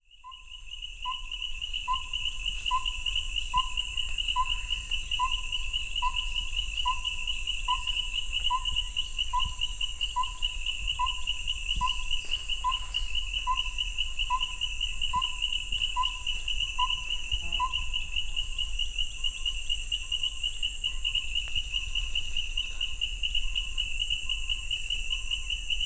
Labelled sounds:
Red-rumped Tinkerbird (Pogoniulus atroflavus)
- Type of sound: song
- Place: Ankasa Game Reserve, Ghana
- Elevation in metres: 80
- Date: 2023-08-09 11:00